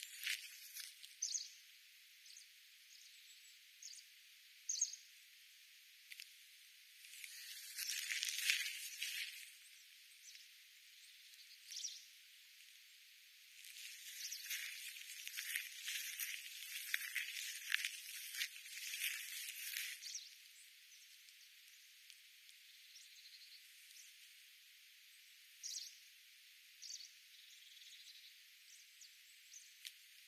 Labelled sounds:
Green Warbler (Phylloscopus nitidus)
- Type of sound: call
- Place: Gergeti, Georgia
- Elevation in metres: 2200
- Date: 2022-08-19 11:00